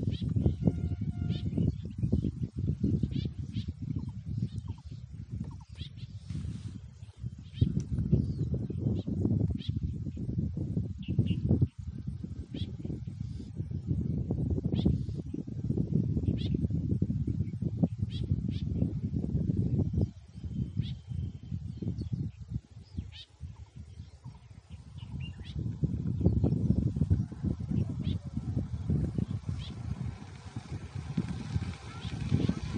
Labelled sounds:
Ashy Woodswallow (Artamus fuscus)